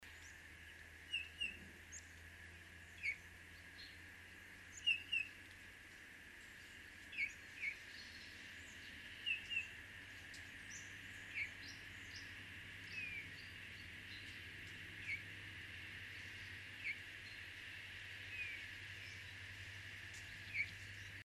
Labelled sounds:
Eurasian Bullfinch (Pyrrhula pyrrhula)
- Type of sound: call
- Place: Mammendorf See, Oberbayern, Bayern, Germany
- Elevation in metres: 550
- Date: 2017-10-19 08:30